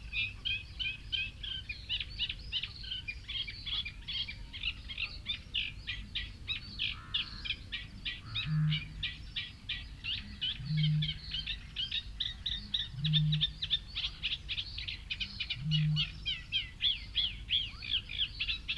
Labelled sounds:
Eurasian Bittern (Botaurus stellaris)
- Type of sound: song